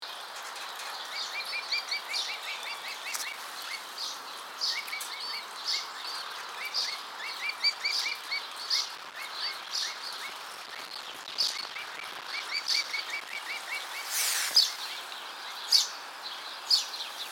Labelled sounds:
House Sparrow (Passer domesticus)
- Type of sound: call
- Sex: female
- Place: Powderhorn Park, Minneapolis, Hennepin, Minnesota, United States
- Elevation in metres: 260
- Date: 2014-04-17 08:49
- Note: Quiet calls from (I think) the female during copulation near a potential nest site under the eaves of an apartment building. Quite poor quality with a lot of interference from wind and traffic noise, but this vocalization doesn't seem to be represented on XC so far. Recorded with internal microphone of Sony PCM-M10. Cold, overcast, snow on ground